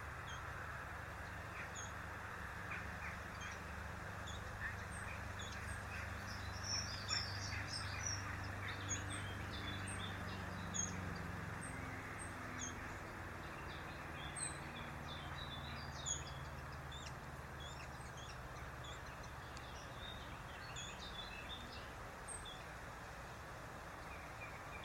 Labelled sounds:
Eurasian Blackcap (Sylvia atricapilla)
- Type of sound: call